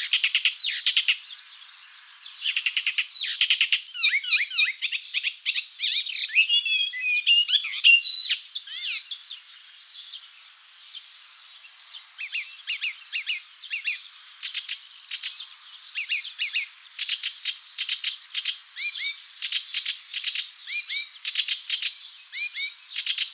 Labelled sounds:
Icterine Warbler (Hippolais icterina)